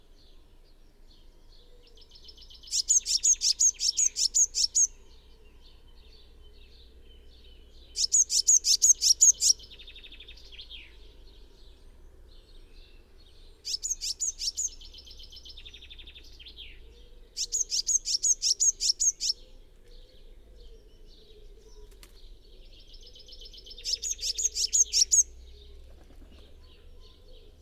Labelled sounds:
Eurasian Blue Tit (Cyanistes caeruleus)
- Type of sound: call
- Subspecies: obscurus
- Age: adult
- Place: Ryedale District (near Helperthorpe), North Yorkshire, England, United Kingdom
- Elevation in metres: 80
- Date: 2022-04-11 06:59
- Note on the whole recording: Blue tit call ... not edited ... background noise ... call change ... 01:50